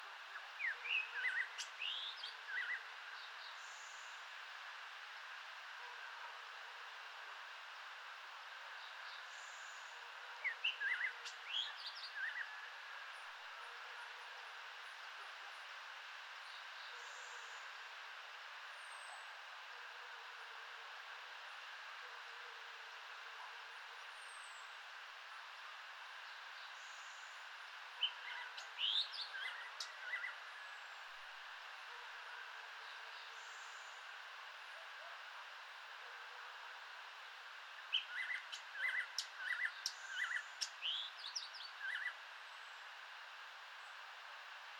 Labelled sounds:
Blue Mockingbird (Melanotis caerulescens)
- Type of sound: song
- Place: Magdalena Contreras (near Ciudad de México), Ciudad de México, Mexico
- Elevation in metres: 2600
- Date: 2023-02-09 06:55